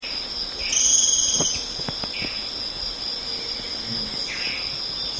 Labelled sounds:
Drab-breasted Bamboo Tyrant (Hemitriccus diops)
- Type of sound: song
- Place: RPPN Serra Bonita, Camacan, Bahia., Brazil
- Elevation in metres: 850
- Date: 2014-01-12 08:00
- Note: in thick vegitation near tower trail